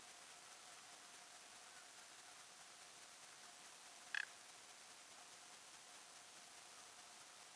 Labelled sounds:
Mute Swan (Cygnus olor)
- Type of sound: call
- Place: Tacumshin Lake (East End), County Wexford, Ireland
- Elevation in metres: 0
- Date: 2024-01-13 22:30
- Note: Contact, chatting call. Nocturnal